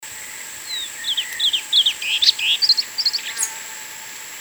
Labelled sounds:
Plumbeous Seedeater (Sporophila plumbea)
- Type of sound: song
- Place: Estrada Perdida, Parque Nacional do Viruá, Caracaraí, Roraima, Brazil
- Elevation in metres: 50
- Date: 2010-01-24 08:00